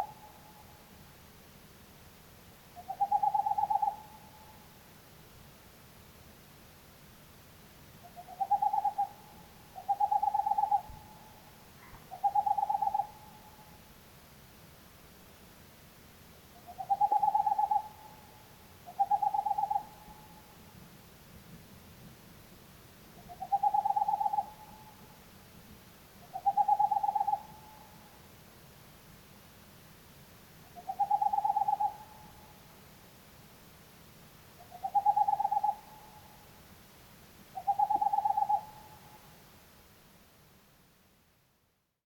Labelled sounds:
Boreal Owl (Aegolius funereus)
- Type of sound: song